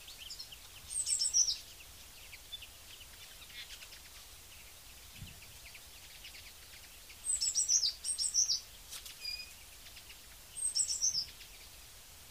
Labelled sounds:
Common Linnet (Linaria cannabina)